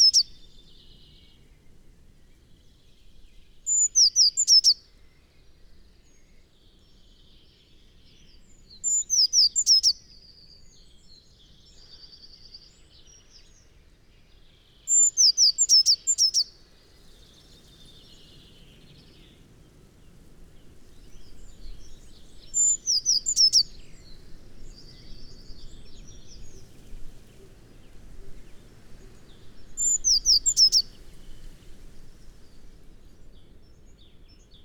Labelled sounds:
Eurasian Blue Tit (Cyanistes caeruleus)
- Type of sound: song